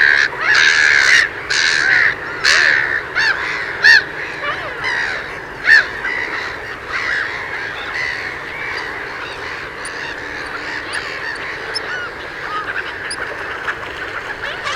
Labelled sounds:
Lesser Black-backed Gull (Larus fuscus)
- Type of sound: flight call